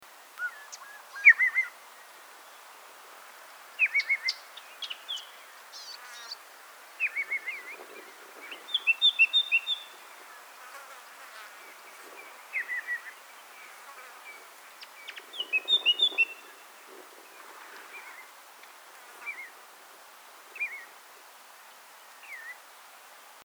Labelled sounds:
Red-faced Mousebird (Urocolius indicus)
- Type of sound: call
- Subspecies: transvaalensis
- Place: Polokwane Game Reserve, Polokwane, Limpopo, South Africa
- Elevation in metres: 1300
- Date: 2019-10-29 16:10